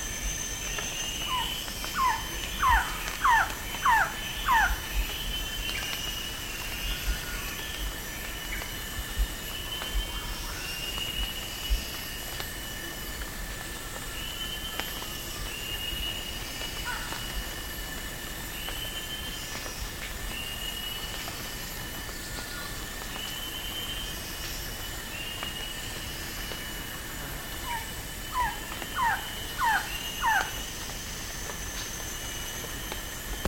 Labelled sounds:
Red-naped Trogon (Harpactes kasumba)
- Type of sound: song